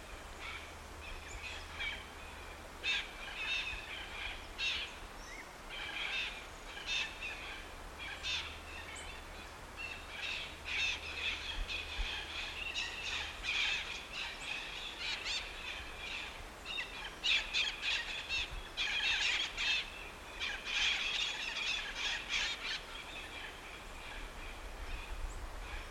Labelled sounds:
Golden-plumed Parakeet (Leptosittaca branickii)
- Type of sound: call